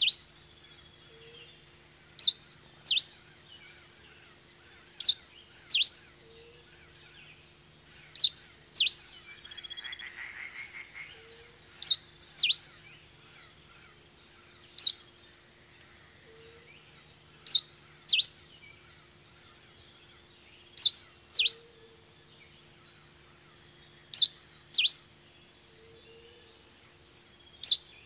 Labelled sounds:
Santa Marta Brushfinch (Atlapetes melanocephalus)
- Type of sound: song